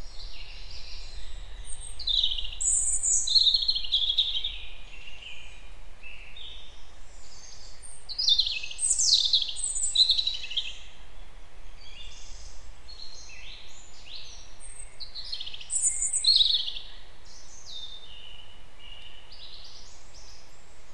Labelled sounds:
European Robin (Erithacus rubecula)
- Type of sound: song